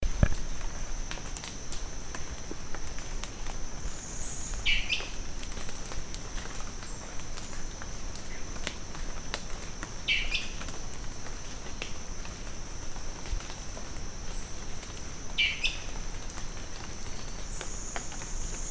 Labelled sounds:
Dwarf Tyrant-Manakin (Tyranneutes stolzmanni)
- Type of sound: song
- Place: Reserva Natural La Isla Escondida, Orito, Putumayo, Colombia
- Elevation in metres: 850
- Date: 2018-02-15 11:00